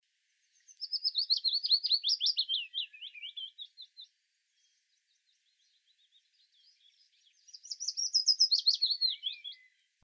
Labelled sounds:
Willow Warbler (Phylloscopus trochilus)
- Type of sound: song
- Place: Holywell Pond, Northumberland, United Kingdom
- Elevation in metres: 32
- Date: 2011-05-01 18:30